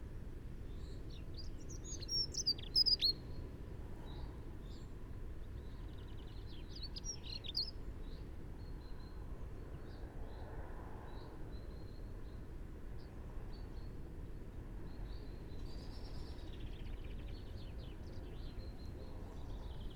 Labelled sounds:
Dunnock (Prunella modularis)
- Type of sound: song
- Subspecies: modularis
- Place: Ryedale District, (near Helperthorpe), North Yorkshire, England, United Kingdom
- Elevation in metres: 80
- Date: 2019-03-14 05:21